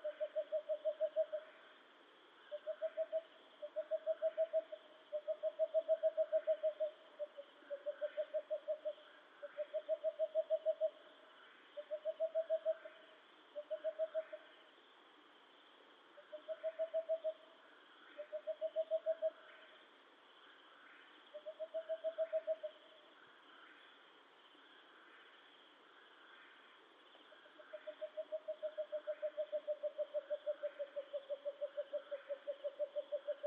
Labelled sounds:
Whiskered Screech Owl (Megascops trichopsis)
- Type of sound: song